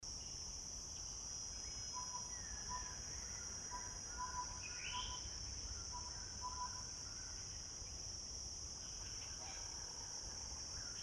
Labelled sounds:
Collared Owlet (Taenioptynx brodiei)
- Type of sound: call, song
- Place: Khao Yai National Park, Nakhon Ratchasima, Thailand
- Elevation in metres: 750
- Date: 2017-07-22 08:06
- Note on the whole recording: Some NR done with Spectralayers